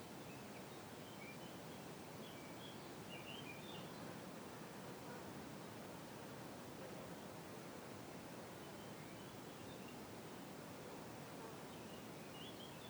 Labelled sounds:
Eurasian Blackcap (Sylvia atricapilla)